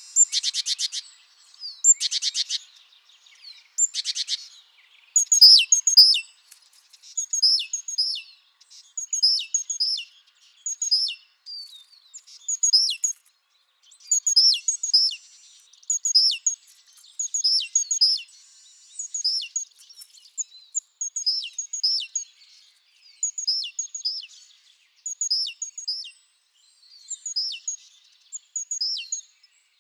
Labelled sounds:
Great Tit (Parus major)